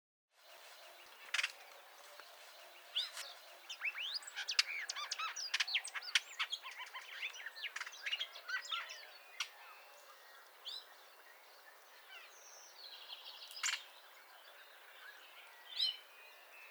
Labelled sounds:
Hooded Oriole (Icterus cucullatus)
- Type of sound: call, song
- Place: Portal, Arizona, United States
- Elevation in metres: 1500
- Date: 2013-04-22 14:52